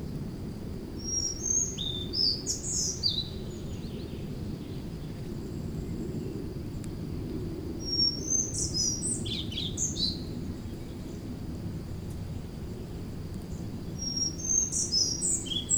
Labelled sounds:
Collared Flycatcher (Ficedula albicollis)